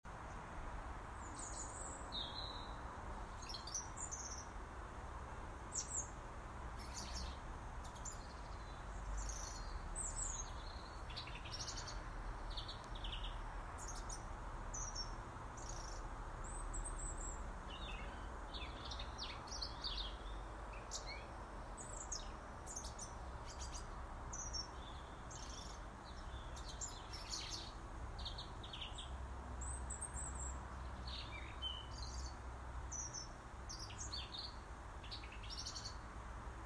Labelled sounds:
European Robin (Erithacus rubecula)
- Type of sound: call, song
- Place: Gloucester District (near Quedgeley), Gloucestershire, England, United Kingdom
- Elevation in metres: 20
- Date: 2022-09-21 19:15